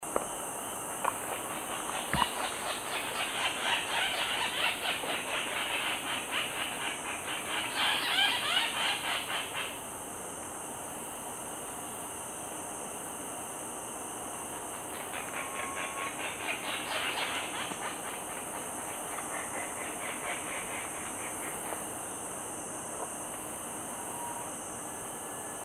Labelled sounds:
White Tern (Gygis alba)
- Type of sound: call
- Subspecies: candida
- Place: Ngarmeduu Bay Conservation Area, Koror, Palau
- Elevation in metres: 0
- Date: 2002-02-03 06:45
- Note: Calls as a bird takes over the perch of its mate